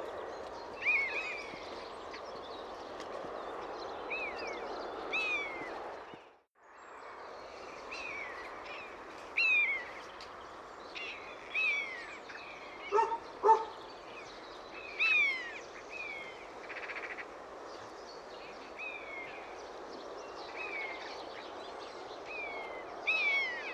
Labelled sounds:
Common Buzzard (Buteo buteo)
- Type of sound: call